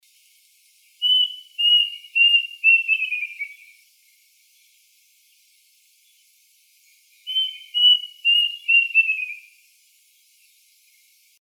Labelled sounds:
Plaintive Cuckoo (Cacomantis merulinus)
- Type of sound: song
- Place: Shenzhen, Guangdong, China
- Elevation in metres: 130
- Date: 2020-03-15 08:30